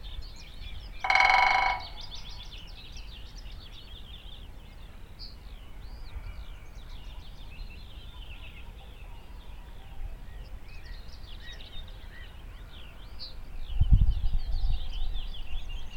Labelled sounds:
Great Spotted Woodpecker (Dendrocopos major)
- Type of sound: drumming